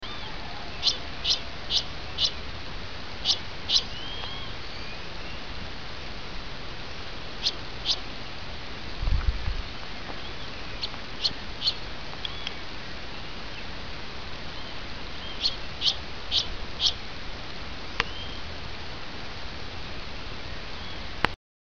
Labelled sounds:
Northern Jacana (Jacana spinosa)
- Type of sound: call
- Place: Cosiguina Sur, Chinandega, Nicaragua
- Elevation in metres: 20
- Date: 2011-05-13